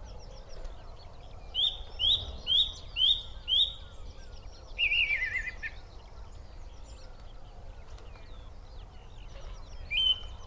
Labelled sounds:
Song Thrush (Turdus philomelos)
- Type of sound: song